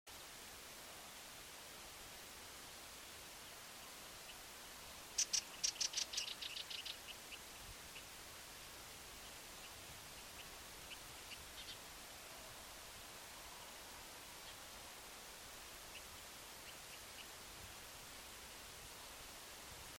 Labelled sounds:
Sardinian Warbler (Curruca melanocephala)
- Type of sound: call
- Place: arroyo de los centinales, hinojos, huelva, andalucía, Spain
- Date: 2015-12-10